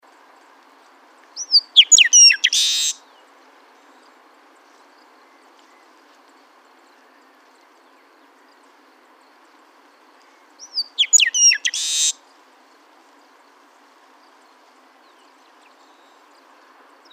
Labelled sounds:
Peruvian Meadowlark (Leistes bellicosus)
- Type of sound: song
- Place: Lagunas de Mejia, Arequipa, Peru
- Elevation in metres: 5
- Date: 2009-11-14 08:45
- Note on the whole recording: song from a perched bird; one flight song in the background near the beginning of the cuts, then one from the target bird at the end of the cut